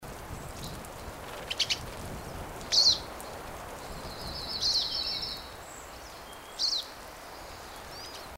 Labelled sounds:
Pine Siskin (Spinus pinus)
- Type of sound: call
- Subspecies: pinus
- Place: Clingman's Dome, Great Smoky Mountains National Park, North Carolina, United States
- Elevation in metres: 2000
- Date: 2013-06-01 07:30
- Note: From a male circling territory and occasionally bringing food to a brooding female